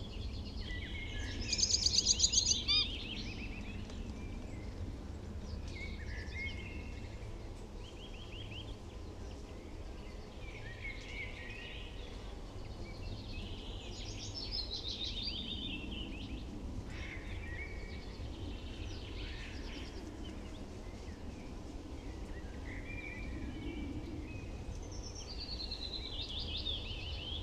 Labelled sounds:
Icterine Warbler (Hippolais icterina)
- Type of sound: song